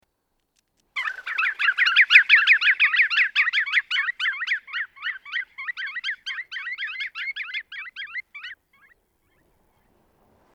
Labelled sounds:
Rufous-bellied Seedsnipe (Attagis gayi)
- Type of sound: call
- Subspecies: latreillii
- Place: Papallacta Pass, Napo, Ecuador
- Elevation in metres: 4500
- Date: 2013-02-08 08:00
- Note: calls from the same pair as in XC122358 upon flushing